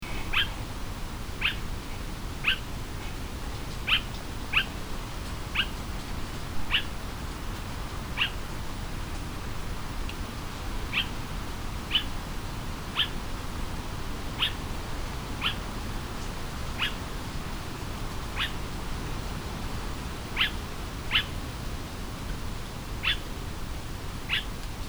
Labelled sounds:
Blackish Tapaculo (Scytalopus latrans)
- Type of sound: call
- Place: Bosque Paja Blanca, Chotas, Cajamarca, Peru
- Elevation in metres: 3000
- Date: 2008-08-08 12:00